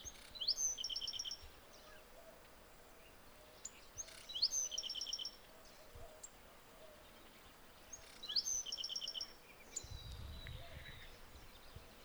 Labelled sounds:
Black-throated Sparrow (Amphispiza bilineata)
- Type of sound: song